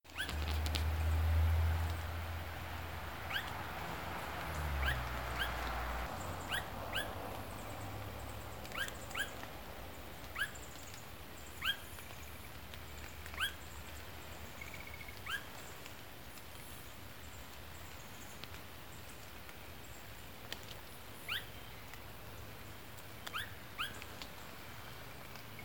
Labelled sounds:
Blackish Tapaculo (Scytalopus latrans)
- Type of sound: call
- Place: San Sebastián de La Castellana, municipio El Retiro, departamento de Antioquia, Colombia
- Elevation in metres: 2800
- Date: 2018-03-25 17:30